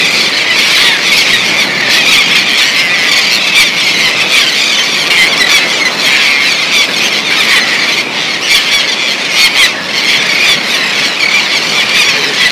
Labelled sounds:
Cabot's Tern (Thalasseus acuflavidus)
- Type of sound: alarm call, call
- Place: Curlew Island, Breton Sound NWR, Plaquemines Parish, United States
- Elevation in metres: 0
- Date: 2015-07-10 15:00